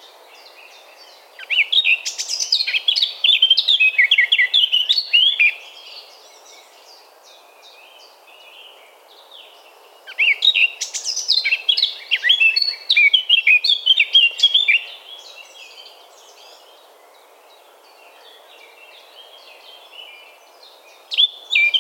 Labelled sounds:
Eurasian Blackcap (Sylvia atricapilla)
- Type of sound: song